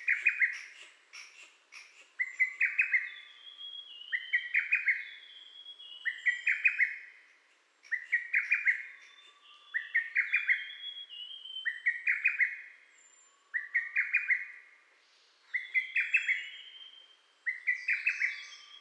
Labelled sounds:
Lesser Cuckoo (Cuculus poliocephalus)
- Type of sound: song